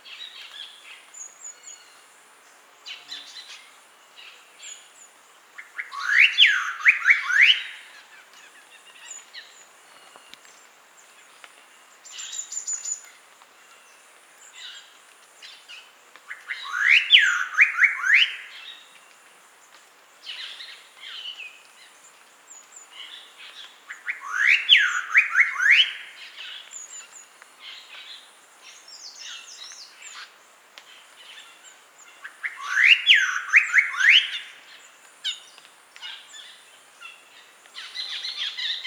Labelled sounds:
Striated Laughingthrush (Grammatoptila striata)
- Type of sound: song